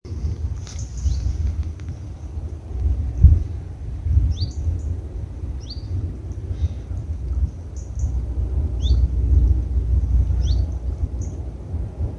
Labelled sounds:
Common Chiffchaff (Phylloscopus collybita)
- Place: Venezia, Città Metropolitana di Venezia, Veneto, Italy
- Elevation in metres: 0
- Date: 2022-10-11 10:30